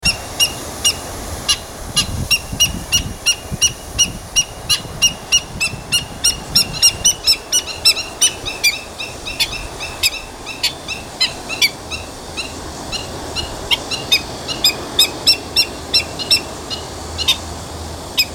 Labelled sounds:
Black-winged Stilt (Himantopus himantopus)
- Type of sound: alarm call, call
- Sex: male
- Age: adult
- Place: Taiwan, 新竹市, Taiwan Province
- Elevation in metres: 0
- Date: 2020-08-02 14:00